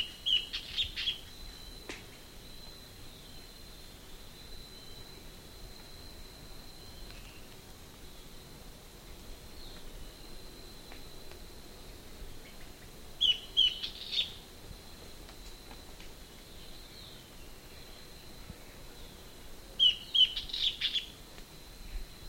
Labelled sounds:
Klages's Antbird (Drymophila klagesi)
- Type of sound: song